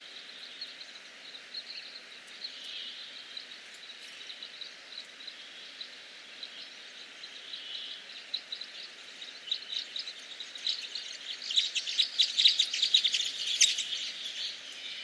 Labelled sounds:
Red Crossbill (Loxia curvirostra)
- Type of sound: call, flight call
- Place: Øvre Dividalen NP, Målselv, Troms, Norway
- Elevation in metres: 360
- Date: 2013-06-20 03:00
- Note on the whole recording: Singing in pine forest. Telinga stereo with small dish and H4n . NB! Same recording and same file as XC140100. xeno-canto user Piotr Szczypinski noted this is wrong species Red, not Parrot as originally uploaded as